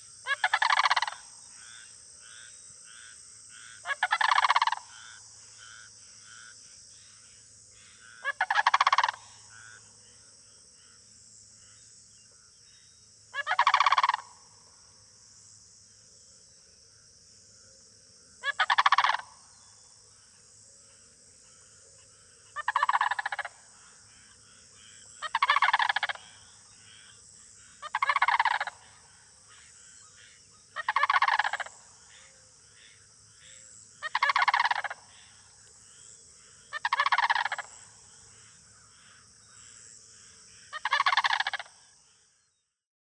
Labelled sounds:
Sandhill Crane (Antigone canadensis)
- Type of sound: call